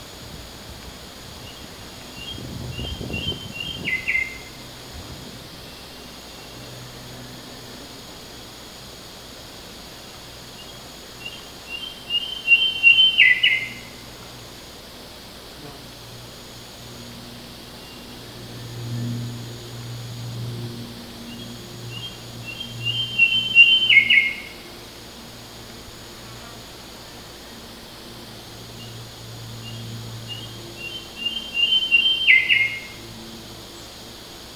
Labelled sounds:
Rusty Whistler (Pachycephala hyperythra)
- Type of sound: song